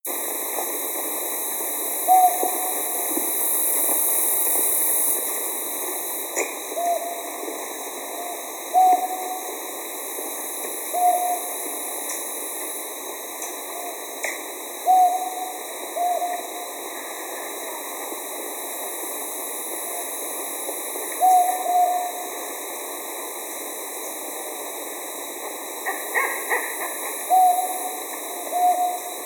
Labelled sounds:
Pemba Scops Owl (Otus pembaensis)
- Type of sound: song
- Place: Pemba North, Ngezi Forest edge, Tanzania
- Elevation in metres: 35
- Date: 2021-01-17 05:27